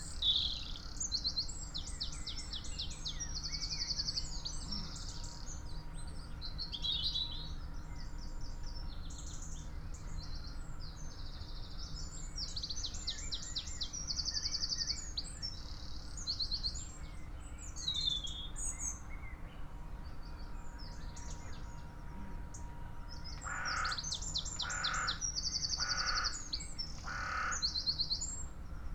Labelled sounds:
Eurasian Wren (Troglodytes troglodytes)
- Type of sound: song